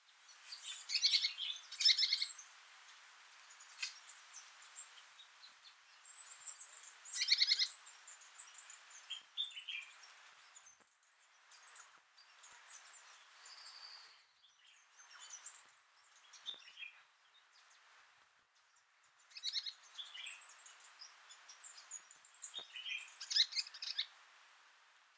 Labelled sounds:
African Paradise Flycatcher (Terpsiphone viridis)
- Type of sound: call
- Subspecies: viridis
- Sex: male
- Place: Kafountine, Bignona, Casamance, Senegal
- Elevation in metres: 5
- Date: 2019-05-18 13:00